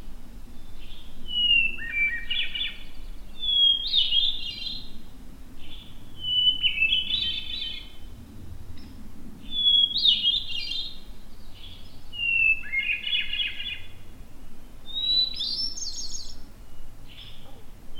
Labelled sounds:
Hermit Thrush (Catharus guttatus)
- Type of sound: song